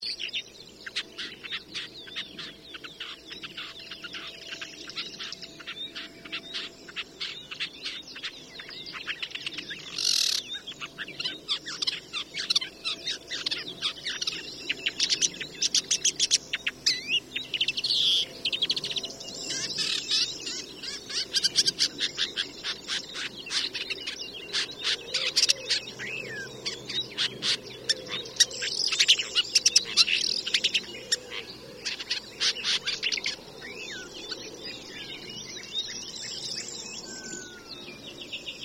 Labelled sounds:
Woodchat Shrike (Lanius senator)
- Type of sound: mimicry/imitation, song
- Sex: male
- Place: Anoia (near Els Prats de Rei), Barcelona, Catalunya, Spain
- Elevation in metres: 600
- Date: 2021-06-04 09:30
- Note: It beginss with an imitation of Alectoris rufa